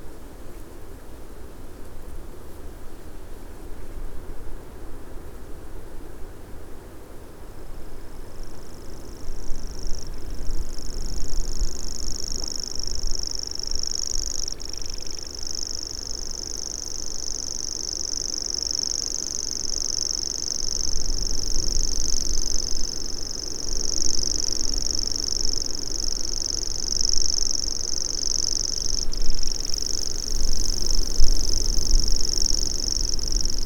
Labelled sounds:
Common Grasshopper Warbler (Locustella naevia)
- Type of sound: song